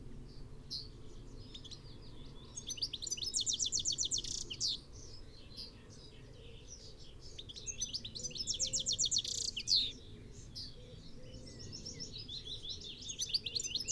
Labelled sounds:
European Goldfinch (Carduelis carduelis)
- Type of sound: song
- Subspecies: britannica
- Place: Ryedale District (near West Lutton), North Yorkshire, England, United Kingdom
- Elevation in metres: 90
- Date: 0202-05-07 07:18